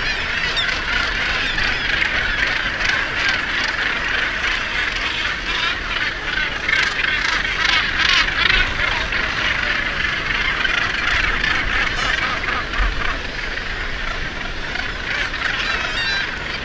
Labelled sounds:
Northern Gannet (Morus bassanus)